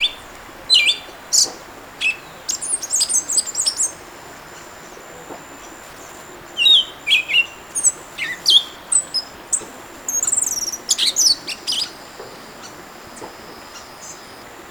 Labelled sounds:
Pale-eyed Thrush (Turdus leucops)
- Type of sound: song
- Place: Suaita, Santander, Colombia
- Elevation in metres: 1600
- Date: 2014-07-02 10:40